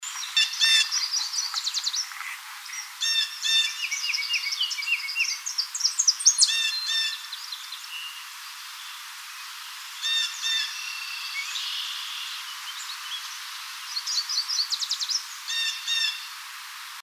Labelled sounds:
Blue Jay (Cyanocitta cristata)
- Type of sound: call
- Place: Tawas Point, Michigan, United States
- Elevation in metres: 180
- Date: 2016-05-22 06:00